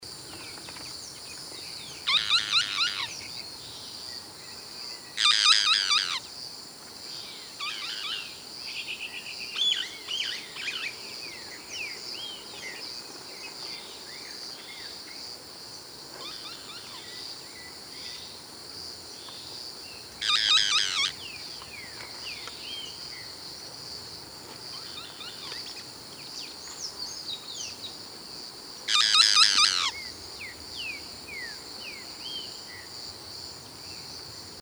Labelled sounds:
Boat-billed Flycatcher (Megarynchus pitangua)
- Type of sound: call, song
- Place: Parque Nacional da Serra do Cipó. Rio Cipó, Brazil
- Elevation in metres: 800
- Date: 1999-12-15 16:49
- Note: gallery forest along Rio Cipó - 2 birds, one further off